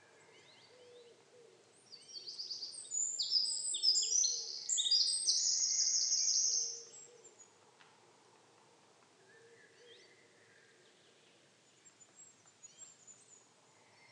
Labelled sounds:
Eurasian Wren (Troglodytes troglodytes)
- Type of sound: song